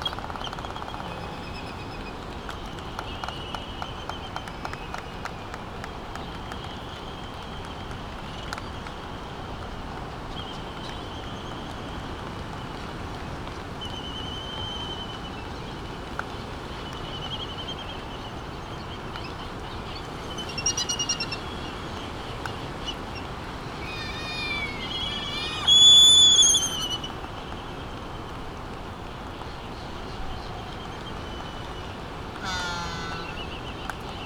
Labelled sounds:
Laysan Albatross (Phoebastria immutabilis)
- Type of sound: display